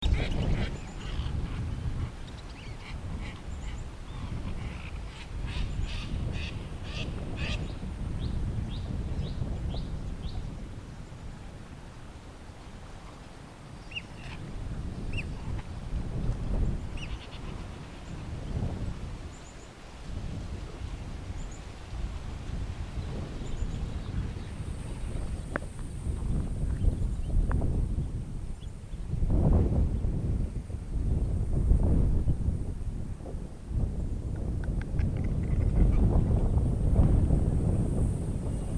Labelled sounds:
Sunda Teal (Anas gibberifrons)
- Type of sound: call
- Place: Mangrove Rehabilitation Project, Bipolo, Timor, Indonesia
- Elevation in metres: 5
- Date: 2011-12-03 11:00